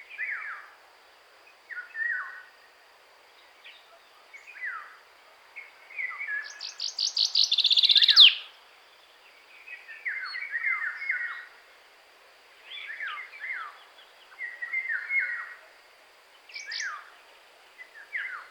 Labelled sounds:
Common Chaffinch (Fringilla coelebs)
- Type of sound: song